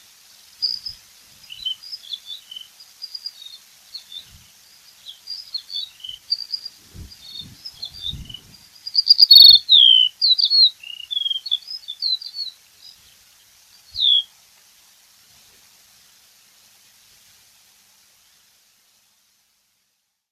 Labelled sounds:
Eurasian Skylark (Alauda arvensis)
- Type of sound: song